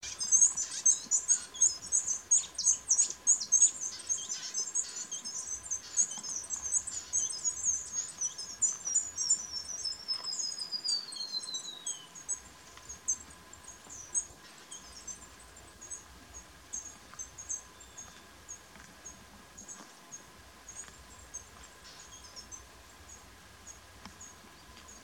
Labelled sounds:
Grey-throated Warbling Finch (Microspingus cabanisi)
- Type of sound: call
- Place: Rincón de los Ciervos, Departamento de Artigas, Uruguay
- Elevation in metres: 60
- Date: 2021-08-06 16:00